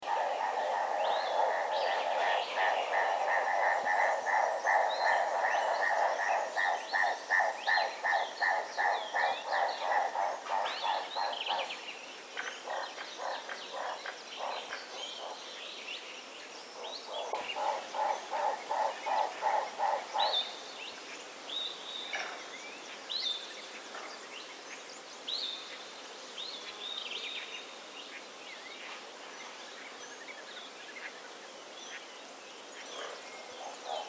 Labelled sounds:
Knysna Turaco (Tauraco corythaix)
- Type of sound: song
- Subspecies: corythaix
- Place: Ebb & Flo area, Wilderness National Park, South Cape DC, Western Cape, South Africa
- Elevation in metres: 20
- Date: 2019-11-15 15:26